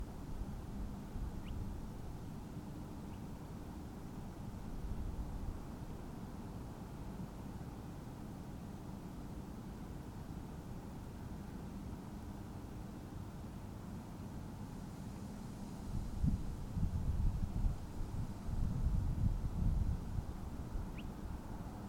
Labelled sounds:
Spotted Crake (Porzana porzana)
- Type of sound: flight call, nocturnal flight call
- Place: Marcel Paul (near Vaires-sur-Marne), Seine-et-Marne, Île-de-France, France
- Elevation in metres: 40
- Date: 2024-04-02 01:00